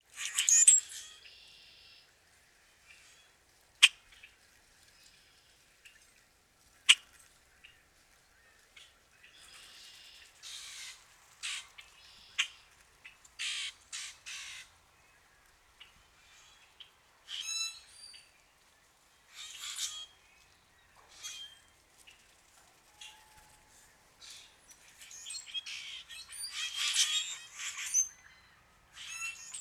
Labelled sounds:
Common Grackle (Quiscalus quiscula)
- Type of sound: call
- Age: adult
- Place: Toronto, Toronto Division, Ontario, Canada
- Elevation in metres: 80
- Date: 2019-04-01 13:00
- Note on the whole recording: Homemade parabolic using EM172s